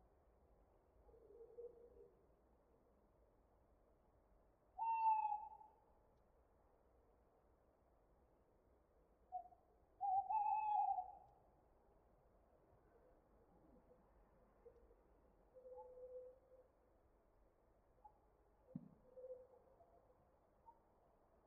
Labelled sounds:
Tawny Owl (Strix aluco)
- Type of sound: song